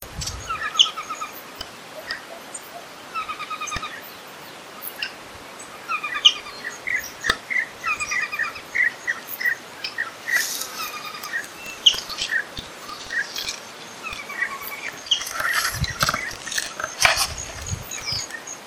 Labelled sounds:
Black-bellied Antwren (Formicivora melanogaster)
- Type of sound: song
- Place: Sítio Pau Preto, Potengi-CE, Ceará, Brazil
- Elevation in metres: 550
- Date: 2019-01-07 14:24